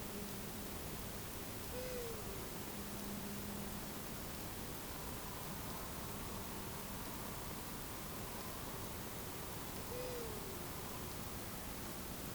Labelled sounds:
Long-eared Owl (Asio otus)
- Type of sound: song